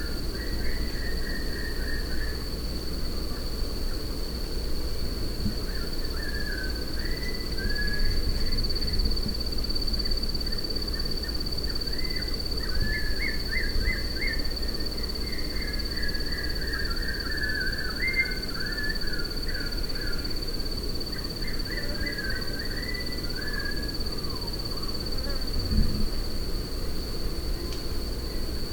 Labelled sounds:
Chestnut-hooded Laughingthrush (Pterorhinus treacheri)
- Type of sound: song